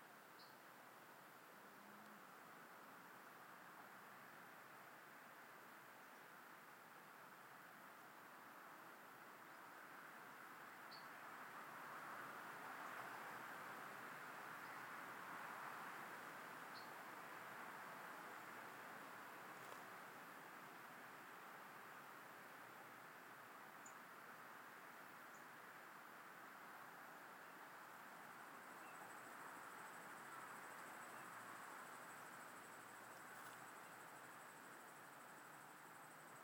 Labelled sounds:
Yellowhammer (Emberiza citrinella)